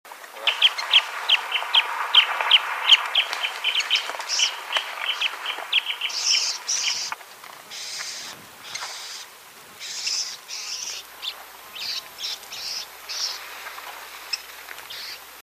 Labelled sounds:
Sincora Antwren (Formicivora grantsaui)
- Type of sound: call, song
- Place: Mucugê, Chapada Diamantina, Bahia, Brazil
- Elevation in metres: 1035
- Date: 2010-02-09